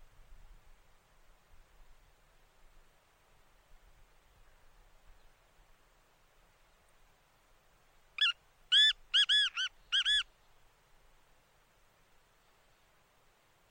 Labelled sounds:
Black Francolin (Francolinus francolinus)